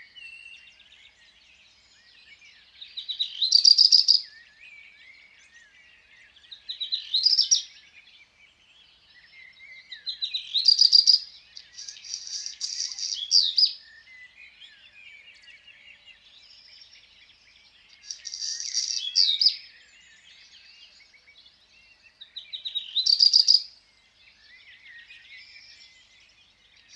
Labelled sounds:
Black Redstart (Phoenicurus ochruros)
- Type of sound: song